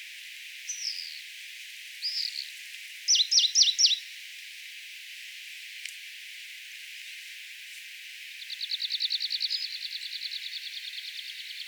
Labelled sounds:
Dusky Warbler (Phylloscopus fuscatus)
- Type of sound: song